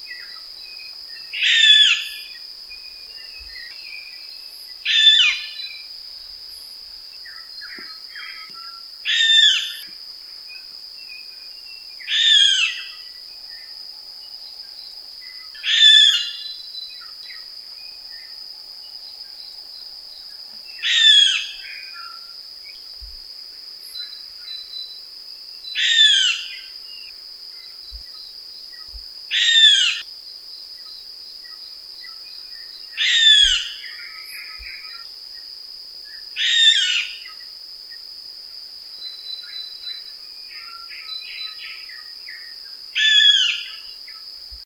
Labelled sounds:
Eastern Barn Owl (Tyto javanica)
- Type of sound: call